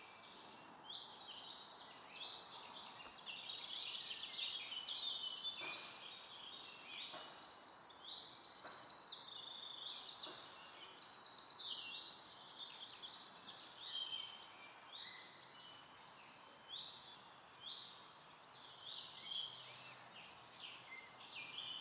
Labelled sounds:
Collared Flycatcher (Ficedula albicollis)